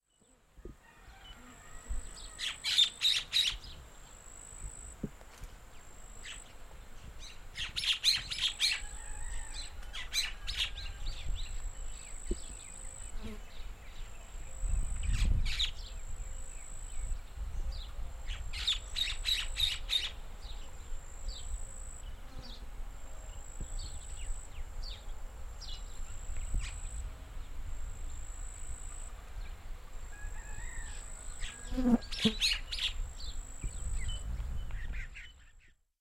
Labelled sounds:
Bank Myna (Acridotheres ginginianus)
- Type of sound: call
- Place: Hamraniyah, Ras al Khaimah, United Arab Emirates
- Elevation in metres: 10
- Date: 2017-12-08 13:00
- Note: Approximately 15 in tall mesquite by fields; calling erratically